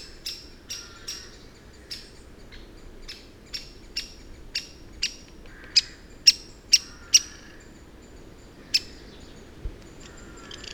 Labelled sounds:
Great Spotted Woodpecker (Dendrocopos major)